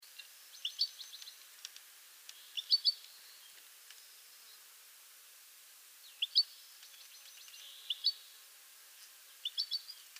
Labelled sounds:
Lawrence's Goldfinch (Spinus lawrencei)
- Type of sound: call, imitation, song
- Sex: male
- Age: adult
- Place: Mike's Sky Rancho, Sierra San Pedro Martir, Baja California, Mexico
- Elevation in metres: 1200
- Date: 2021-05-18 14:52
- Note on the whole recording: interval altered at 0:11; windy willow tree, calmer after 1:45 with many clean long songs, primarily one bird, but probably more than one; much mimicry